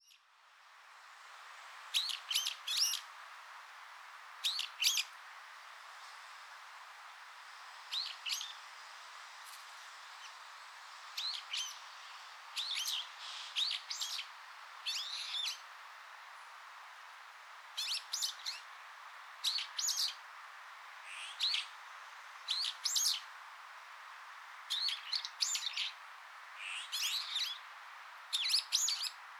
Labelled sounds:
Brown-eared Bulbul (Hypsipetes amaurotis)
- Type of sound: subsong
- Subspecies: amaurotis
- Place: Suncheon-si, Jeollanam-do, South Korea
- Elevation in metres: 10
- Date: 2023-04-17 17:00